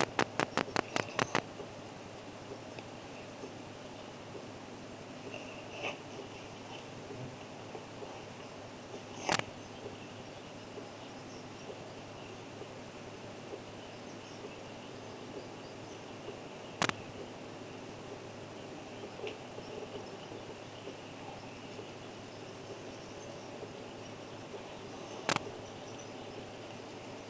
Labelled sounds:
Poecilimon martinae
- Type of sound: calling song